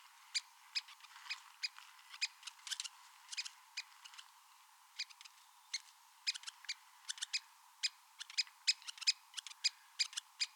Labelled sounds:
Lesser Spotted Woodpecker (Dryobates minor)